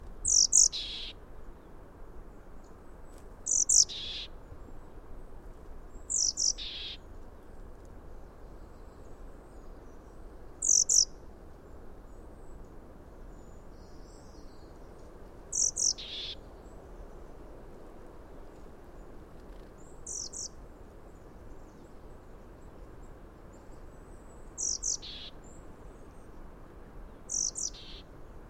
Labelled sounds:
Mexican Chickadee (Poecile sclateri)
- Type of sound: call
- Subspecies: sclateri
- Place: Magdalena Contreras (near Ciudad de México), Distrito Federal, Mexico
- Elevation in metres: 3300
- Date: 2016-03-06 10:30